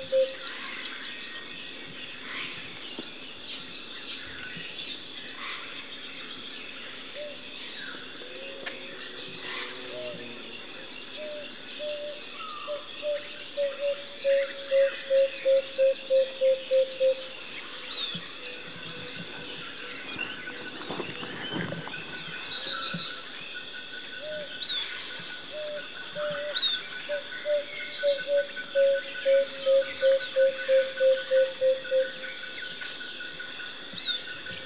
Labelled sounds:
Blue-spotted Wood Dove (Turtur afer)
- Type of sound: song